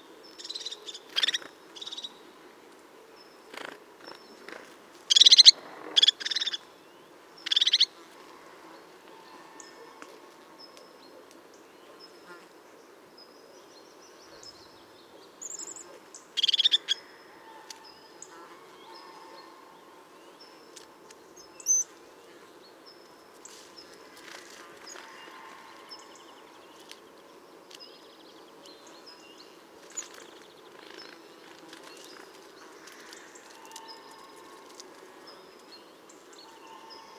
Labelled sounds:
European Crested Tit (Lophophanes cristatus)
- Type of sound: call